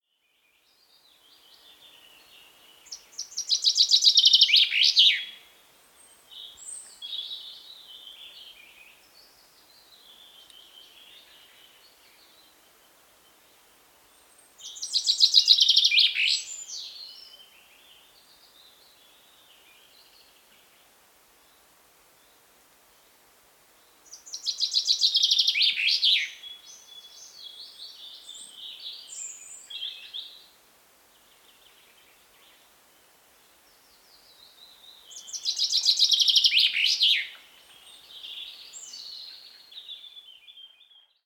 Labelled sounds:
Common Chaffinch (Fringilla coelebs)
- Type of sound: song
- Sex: male
- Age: adult
- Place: Puumala (near Liukkosenmäki), Mikkeli sub-region, Southern Savonia, Finland
- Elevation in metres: 80
- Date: 2020-06-14 10:30